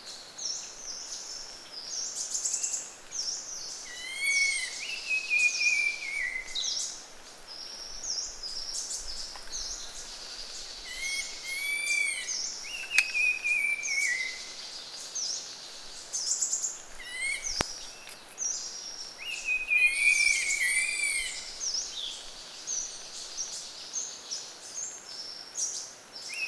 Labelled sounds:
Spectacled Barwing (Actinodura ramsayi)